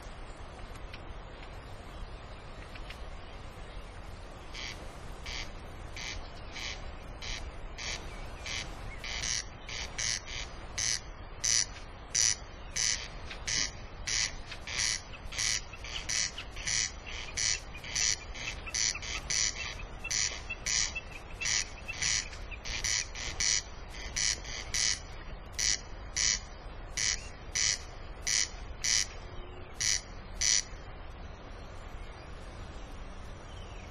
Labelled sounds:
Corn Crake (Crex crex)
- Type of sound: song
- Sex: male
- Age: adult
- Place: Čachrov, Klatovy, Plzeňský kraj, Czech Republic
- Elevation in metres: 900
- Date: 2020-05-20 21:00